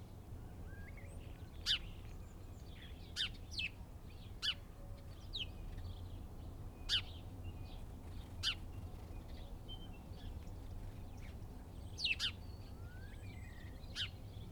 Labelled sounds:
House Sparrow (Passer domesticus)
- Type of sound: call